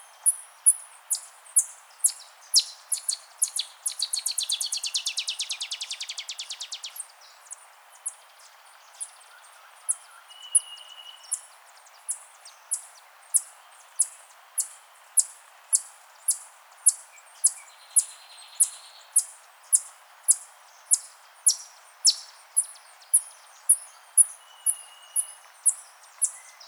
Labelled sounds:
Common Bush Tanager (Chlorospingus flavopectus)
- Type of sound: song